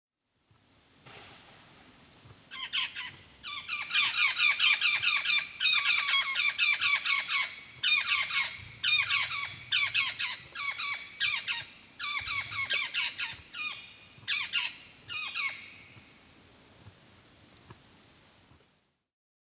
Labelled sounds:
Southern White-crowned Shrike (Eurocephalus anguitimens)
- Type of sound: call
- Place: Northern Tuli Game Reserve, Botswana
- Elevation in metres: 550
- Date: 2023-09-09 05:00